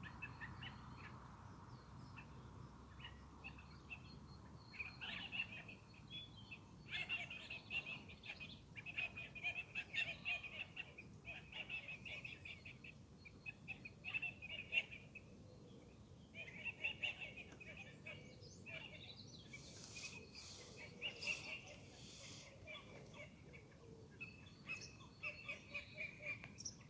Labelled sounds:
Common Pochard (Aythya ferina)